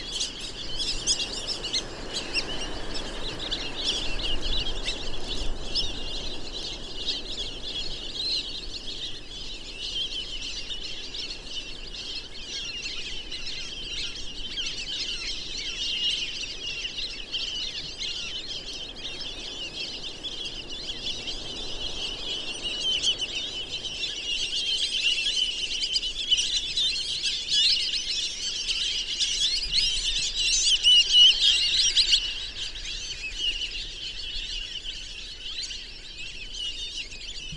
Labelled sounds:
Black-bellied Whistling Duck (Dendrocygna autumnalis)
- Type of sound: flight call